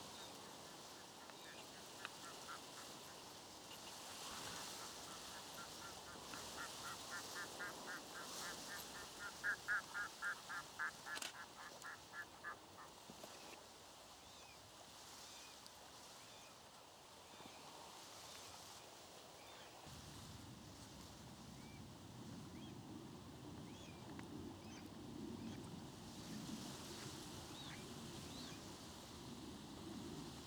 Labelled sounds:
Red-throated Loon (Gavia stellata)